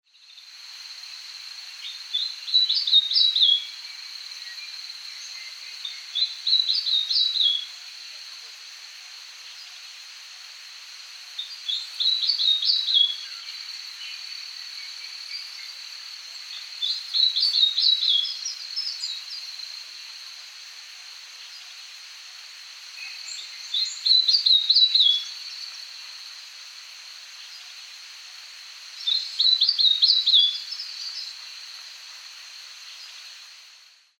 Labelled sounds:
White-browed Crombec (Sylvietta leucophrys)
- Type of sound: song
- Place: Buhoma, Bwindi Impenetrable Forest, Uganda
- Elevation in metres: 1500
- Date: 2015-03-02 08:04